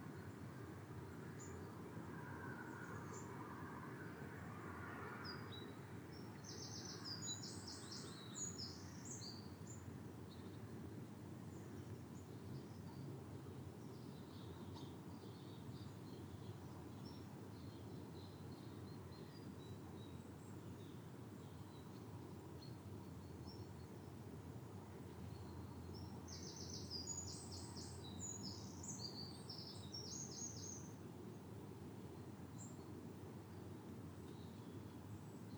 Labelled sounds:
Eurasian Blue Tit (Cyanistes caeruleus)
- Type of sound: call